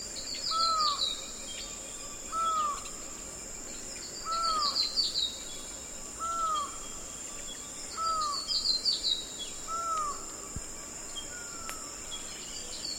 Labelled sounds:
Congo Serpent Eagle (Circaetus spectabilis)
- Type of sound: call
- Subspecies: spectabilis
- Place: Parc National du Banco, Ivory Coast
- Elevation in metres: 30
- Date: 2015-12-13 09:00
- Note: One bird hidden in trees near a clearing, calling for long minutes, another one more distant answering from time to time